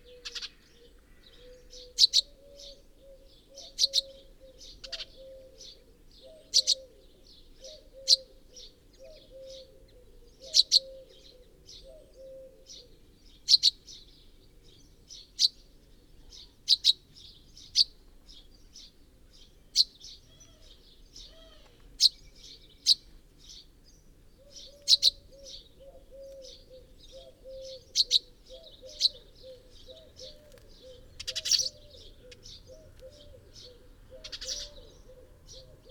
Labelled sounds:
Eurasian Tree Sparrow (Passer montanus)
- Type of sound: call